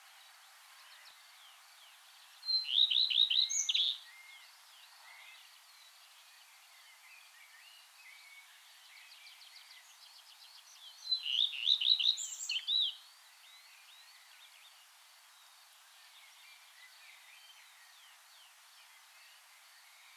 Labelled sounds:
Common Redstart (Phoenicurus phoenicurus)
- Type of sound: song